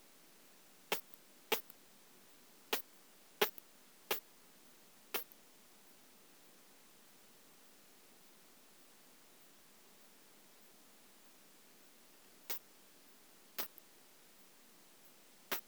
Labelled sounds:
Large Speckled Bush-cricket (Isophya pyrenaea)
- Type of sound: calling song